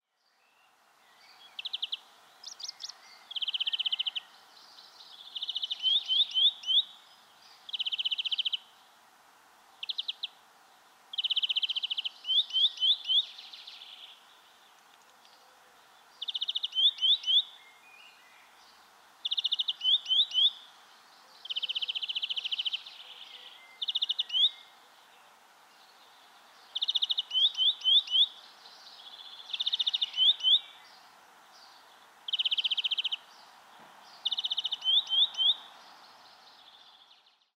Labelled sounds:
European Greenfinch (Chloris chloris)
- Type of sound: song
- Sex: male
- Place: Panazol, Haute-Vienne, Nouvelle-Aquitaine, France
- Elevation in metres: 300
- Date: 2020-06-20 08:16